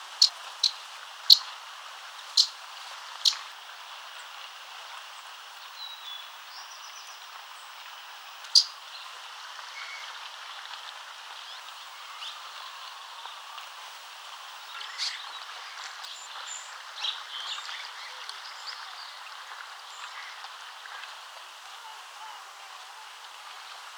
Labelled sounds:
Eurasian Crag Martin (Ptyonoprogne rupestris)
- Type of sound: call, flight call
- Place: Parque Nacional de Monfragüe (near Torrejón el Rubio), Cáceres, Extremadura, Spain
- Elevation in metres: 260
- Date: 2018-07-01 07:00